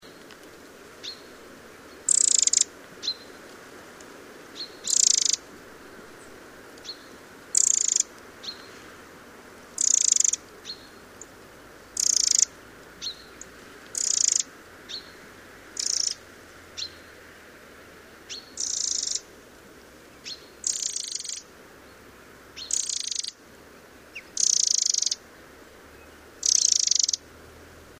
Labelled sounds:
Eurasian Wren (Troglodytes troglodytes)
- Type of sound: call
- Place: Torrent de l'Illa, Montserrat, Catalunya, Spain
- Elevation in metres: 600
- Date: 2012-02-26 8:30